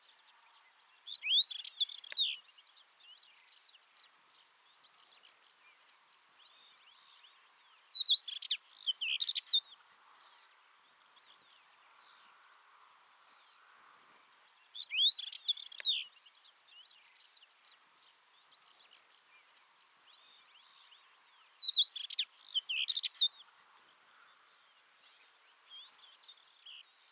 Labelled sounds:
Spectacled Warbler (Curruca conspicillata)
- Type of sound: song
- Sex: male
- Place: Urgell (near Tàrrega), Lérida, Cataluña, Spain
- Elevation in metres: 340
- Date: 2019-05-22 19:30